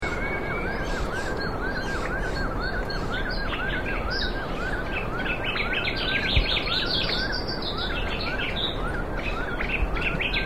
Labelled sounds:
Rufous-breasted Wood Quail (Odontophorus speciosus)
- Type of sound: song
- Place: La Yunga; on road Vallegrande - Masicurí, Santa Cruz, Bolivia
- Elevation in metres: 1450
- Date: 1993-02-09 6:30